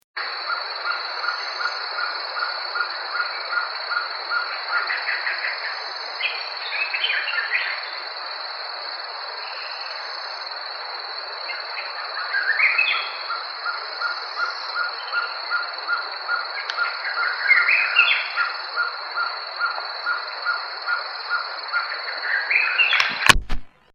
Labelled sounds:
Bar-tailed Trogon (Apaloderma vittatum)
- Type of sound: call
- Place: Buhoma2, Bwindi Impenetrable Forest, Uganda
- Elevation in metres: 1500
- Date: 2010-06-14 09:42